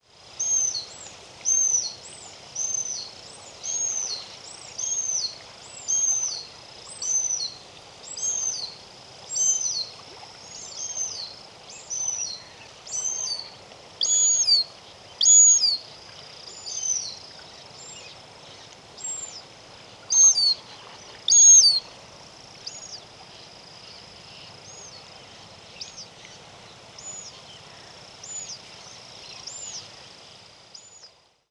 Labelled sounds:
Western Marsh Harrier (Circus aeruginosus)
- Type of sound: begging call
- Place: Göksu deltası, Turkey
- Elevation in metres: 0
- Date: 2020-12-21 11:15